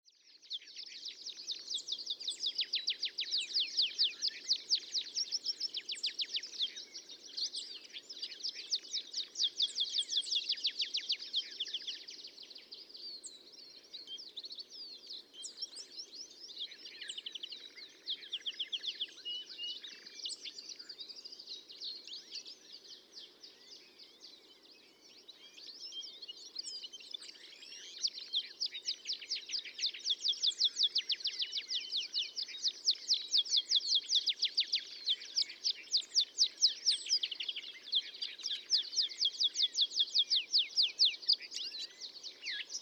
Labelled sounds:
Atlantic Canary (Serinus canaria)
- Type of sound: song
- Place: Pinar Chio, Tenerife, Canarias, Spain
- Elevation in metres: 1500
- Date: 2016-12-25 13:36
- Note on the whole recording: Song from a small flock